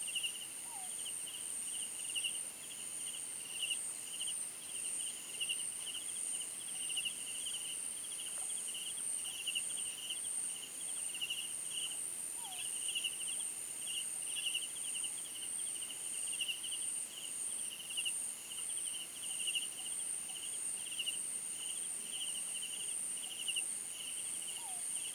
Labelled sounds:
Collared Scops Owl (Otus lettia)
- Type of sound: song
- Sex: male
- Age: adult
- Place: Song Phi Nong, Kaeng Krachan District, Phetchaburi, Thailand
- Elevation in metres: 110
- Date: 2023-11-25 0:46